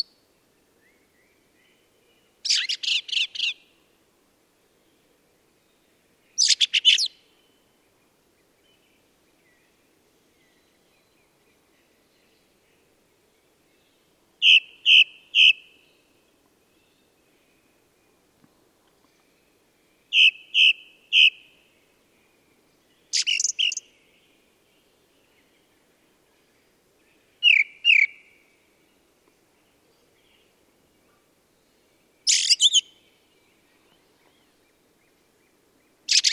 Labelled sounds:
Ring Ouzel (Turdus torquatus)
- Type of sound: song